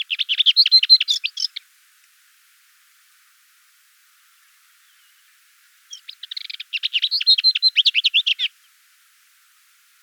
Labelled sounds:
Lesser Whitethroat (Curruca curruca)
- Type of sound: song